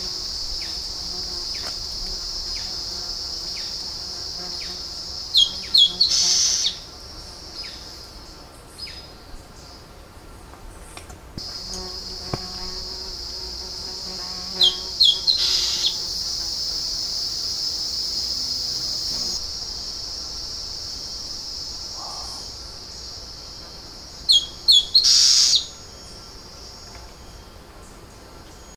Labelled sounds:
Streak-headed Antbird (Drymophila striaticeps)
- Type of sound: song